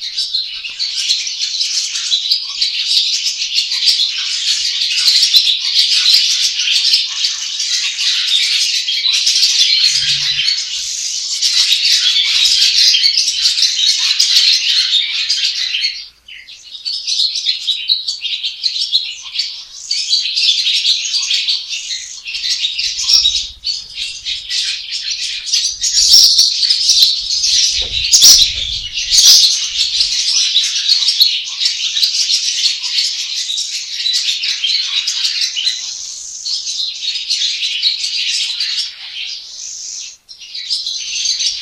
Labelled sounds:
Barn Swallow (Hirundo rustica)